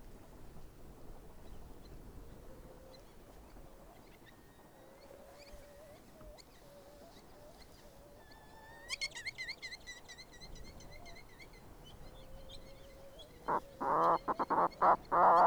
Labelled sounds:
Slender-billed Prion (Pachyptila belcheri)
- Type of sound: song